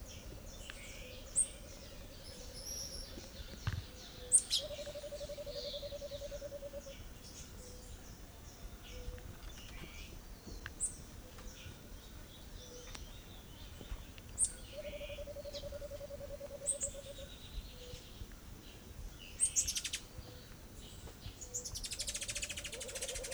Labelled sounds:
Red-headed Barbet (Eubucco bourcierii)